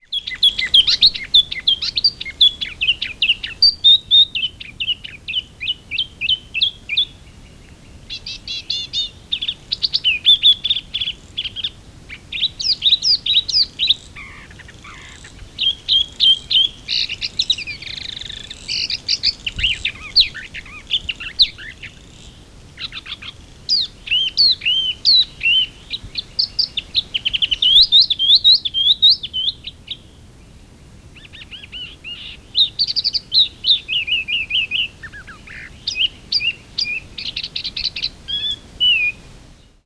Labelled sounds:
Spot-throated Babbler (Pellorneum albiventre)
- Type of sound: song
- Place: Doi Inthanon National Park, Km 34.5 Trail, Thailand
- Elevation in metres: 1600
- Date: 1991-03-21